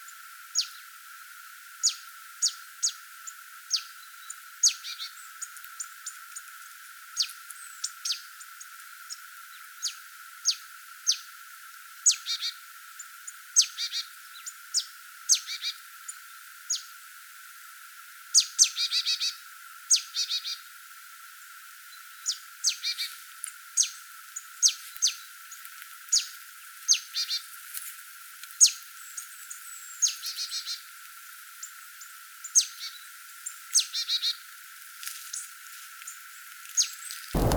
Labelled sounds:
Marsh Tit (Poecile palustris)
- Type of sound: call